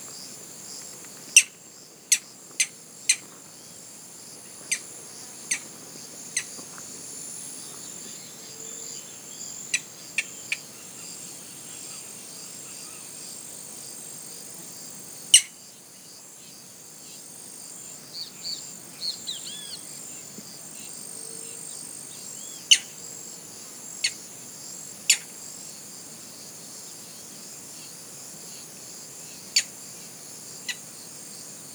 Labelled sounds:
Striated Heron (Butorides striata)
- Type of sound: alarm call